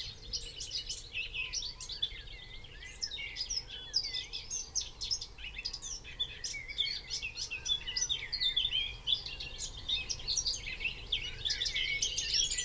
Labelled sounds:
Garden Warbler (Sylvia borin)
- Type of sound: song